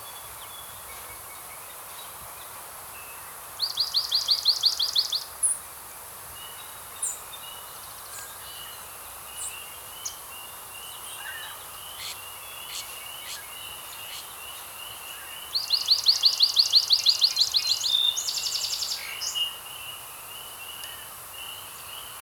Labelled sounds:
Swamp Sparrow (Melospiza georgiana)
- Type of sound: song